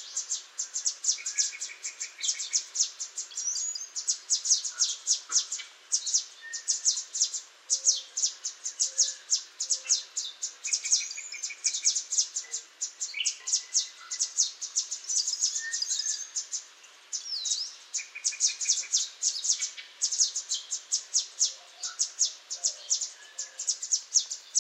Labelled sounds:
American Yellow Warbler (Setophaga aestiva)
- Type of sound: call